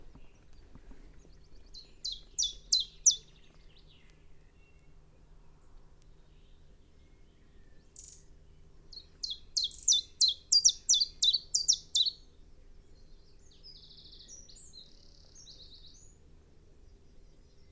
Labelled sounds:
Common Chiffchaff (Phylloscopus collybita)
- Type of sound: song
- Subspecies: collybita
- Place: Ryedale District (near West Lutton), North Yorkshire, England, United Kingdom
- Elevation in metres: 110
- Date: 2023-04-16 07:34